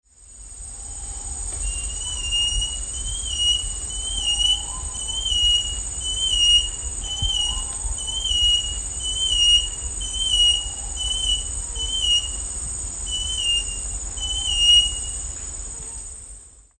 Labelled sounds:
Speckled Mourner (Laniocera rufescens)
- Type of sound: song
- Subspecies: tertia
- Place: Esmeraldas: Majua, Río Cayapas, Ecuador
- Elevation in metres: 30